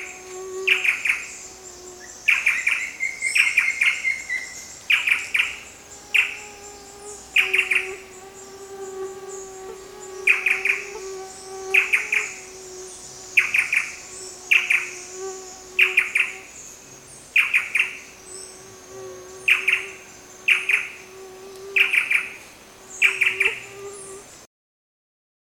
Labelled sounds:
Blue-backed Manakin (Chiroxiphia pareola)
- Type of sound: call